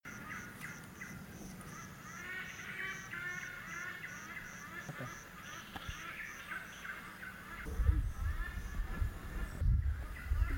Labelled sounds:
Black-and-white-casqued Hornbill (Bycanistes subcylindricus)
- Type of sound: call
- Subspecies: subquadratus
- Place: Kibale (near Bigodi), Kamwenge, Western Region, Uganda
- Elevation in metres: 1200
- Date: 2023-07-01 15:30